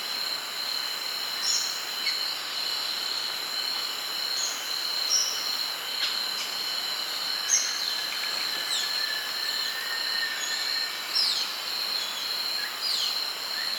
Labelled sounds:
Streaked Bulbul (Ixos malaccensis)
- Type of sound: begging call